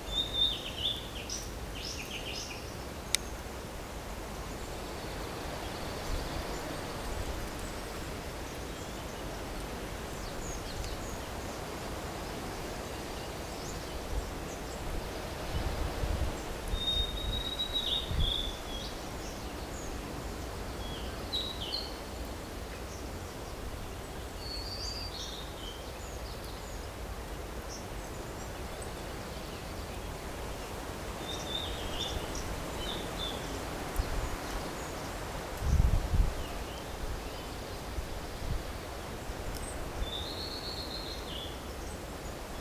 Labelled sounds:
Blue-and-white Flycatcher (Cyanoptila cyanomelana)
- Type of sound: song